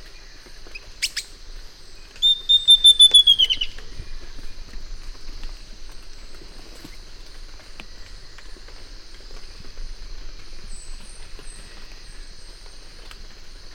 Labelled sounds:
Southern Chestnut-tailed Antbird (Sciaphylax hemimelaena)